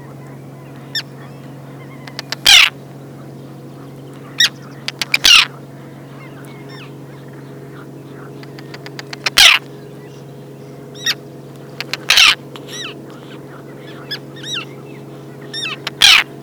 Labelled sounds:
Common Tern (Sterna hirundo)